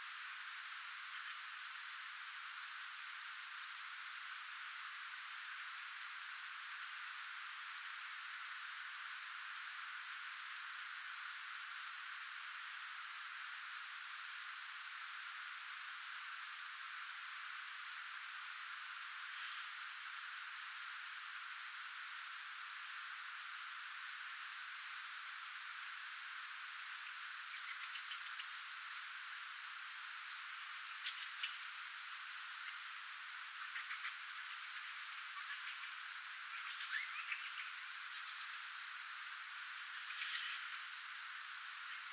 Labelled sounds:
Eurasian Jay (Garrulus glandarius)
- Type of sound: call